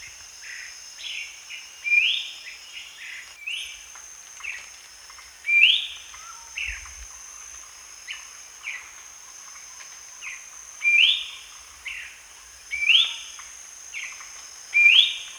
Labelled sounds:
Ferruginous Babbler (Pellorneum bicolor)
- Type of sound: song